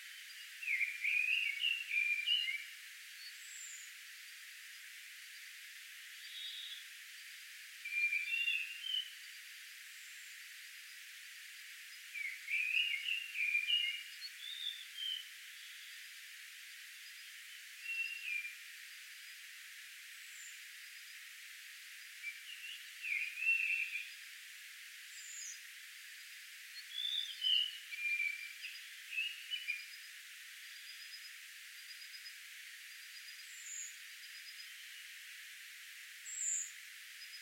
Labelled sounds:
Mistle Thrush (Turdus viscivorus)
- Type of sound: song